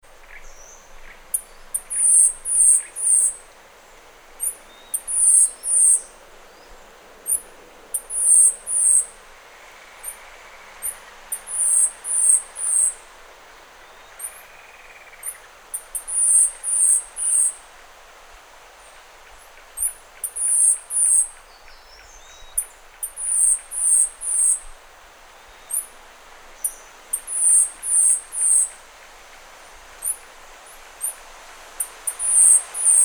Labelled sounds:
Pectoral Sparrow (Arremon taciturnus)
- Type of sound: song
- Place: Areia, Paraíba, Brazil
- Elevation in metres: 550
- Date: 2014-09-29 10:00
- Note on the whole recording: Apparently a more accelerated song